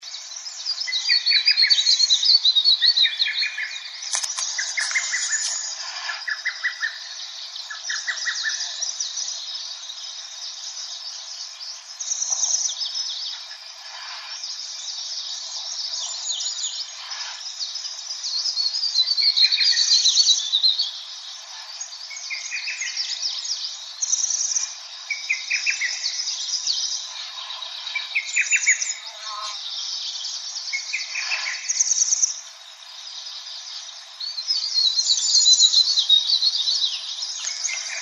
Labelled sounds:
Verditer Flycatcher (Eumyias thalassinus)
- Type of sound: song
- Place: Yichang Shi, Hubei Sheng, Hou He, China
- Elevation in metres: 1100
- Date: 2017-06-02 10:30